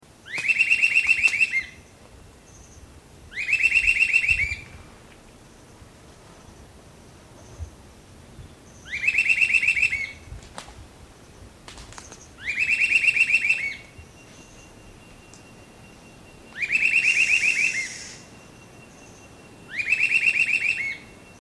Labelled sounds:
Grey-hooded Attila (Attila rufus)
- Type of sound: call
- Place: Boa Nova, Wet Forest, state of Bahia, Brazil
- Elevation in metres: 850
- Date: 2005-10-06 8:00